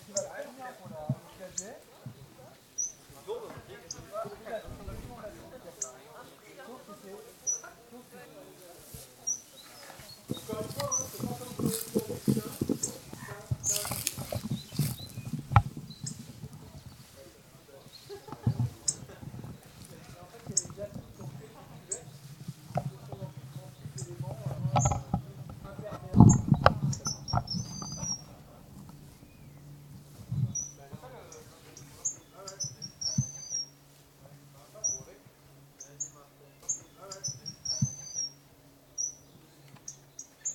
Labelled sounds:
Hawfinch (Coccothraustes coccothraustes)
- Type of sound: song